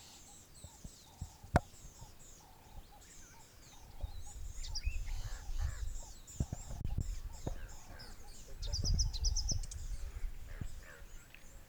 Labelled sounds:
Variable Sunbird (Cinnyris venustus)